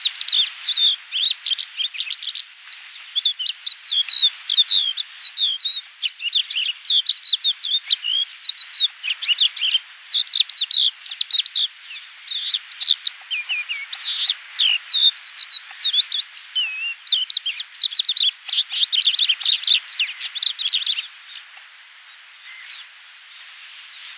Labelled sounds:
Crested Lark (Galerida cristata)
- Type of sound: song
- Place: Vic-la-Gardiole, Hérault, Occitanie, France
- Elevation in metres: 0
- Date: 2017-04-22 08:00